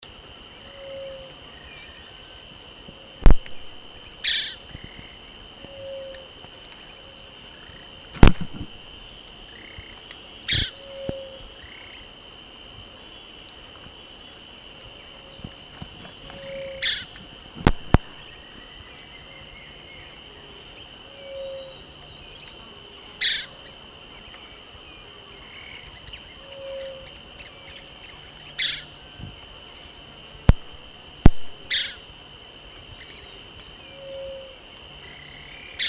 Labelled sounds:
Masked Yellowthroat (Geothlypis aequinoctialis)
- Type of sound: call
- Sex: male
- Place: Puerto Lopez, Meta, Colombia
- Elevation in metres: 170
- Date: 2013-03-05 09:00